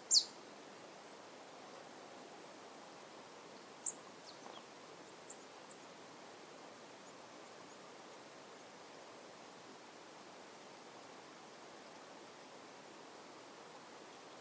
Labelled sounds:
Marsh Tit (Poecile palustris)